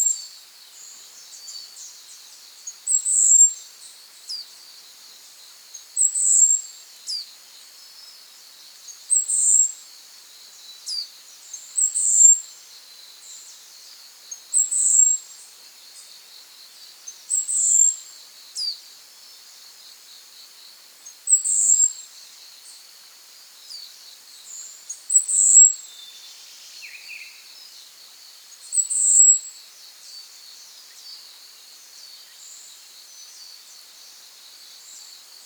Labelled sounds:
Long-tailed Bush Warbler (Locustella caudata)
- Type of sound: song